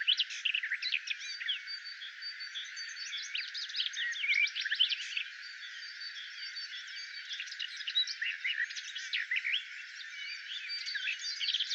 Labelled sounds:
Garden Warbler (Sylvia borin)
- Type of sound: song